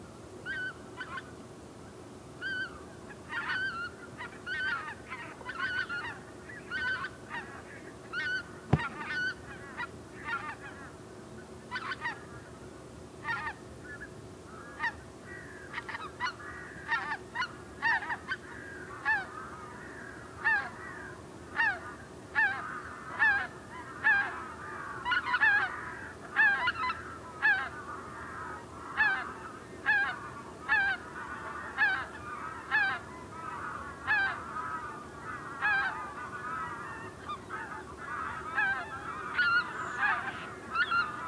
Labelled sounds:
Greater White-fronted Goose (Anser albifrons)
- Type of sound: flight call
- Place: Kalmthout, Antwerpen, Vlaanderen, Belgium
- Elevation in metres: 20
- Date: 2020-11-05 08:00